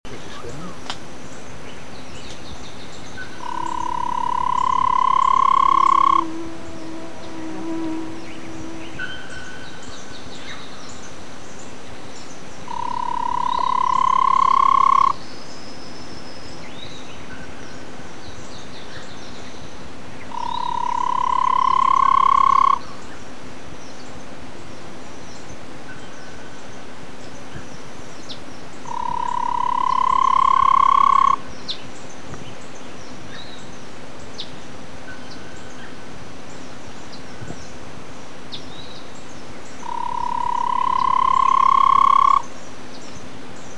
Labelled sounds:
White-breasted Tapaculo (Eleoscytalopus indigoticus)
- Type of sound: song
- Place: Parque Estadual Intervales, SP, Brazil